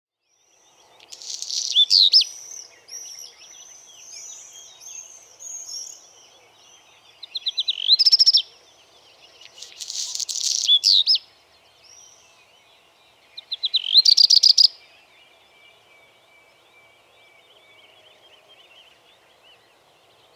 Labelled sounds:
Black Redstart (Phoenicurus ochruros)
- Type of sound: song
- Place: Cordes-sur-Ciel, Tarn, Occitanie, France
- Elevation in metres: 280
- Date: 2022-05-31 07:35
- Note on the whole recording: High-pass filtered. fr2 + pro mini parabolic + pluggy em272